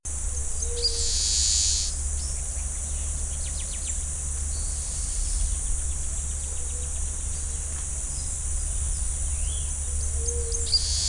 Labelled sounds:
Red-breasted Blackbird (Leistes militaris)
- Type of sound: song
- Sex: male
- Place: San Francisco Nature Reserve, Torti, Panama
- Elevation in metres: 320
- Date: 2017-10-11 07:15
- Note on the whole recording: Two adult males were singing